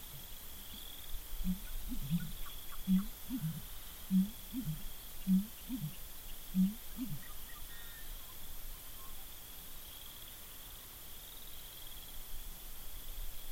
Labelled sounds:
American Bittern (Botaurus lentiginosus)
- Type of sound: pump-er-lunk
- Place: Invermay No. 305 (near Invermay), Division No. 9, Saskatchewan, Canada
- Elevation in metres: 550
- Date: 2014-06-20 22:00